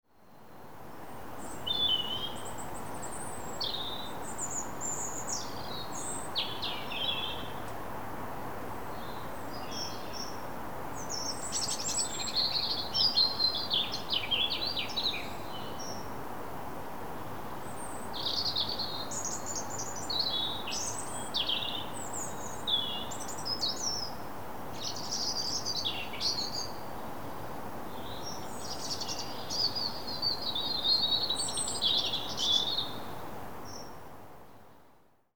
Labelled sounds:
European Robin (Erithacus rubecula)
- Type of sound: song
- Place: Royal Botanic Gardens Kew, West London, United Kingdom
- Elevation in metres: 10
- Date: 2019-12-25 07:30